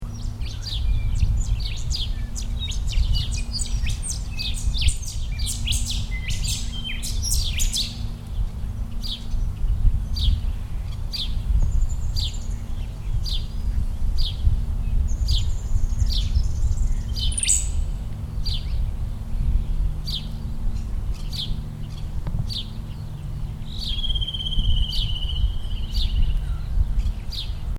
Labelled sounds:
Rufous Songlark (Cincloramphus mathewsi)
- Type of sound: call, song
- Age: adult
- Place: Point Wilson Road, Greater Geelong City, Victoria, Australia
- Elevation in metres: 10
- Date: 2019-10-23 11:00
- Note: Recorded in tree line on west boundary of Werribee Treatment Plant; several songlarks nesting. Recorded with Zoom H2N in .wav format; normalized, converted to mp3